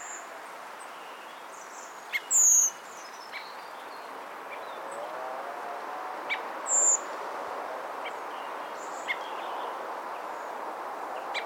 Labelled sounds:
Redwing (Turdus iliacus)
- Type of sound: call